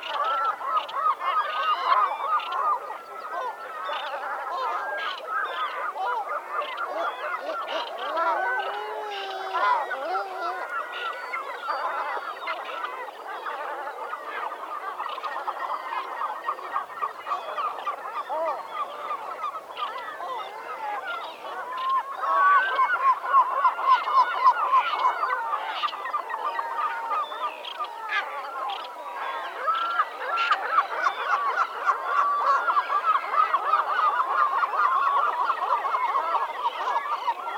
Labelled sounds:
Vega Gull (Larus vegae)
- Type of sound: call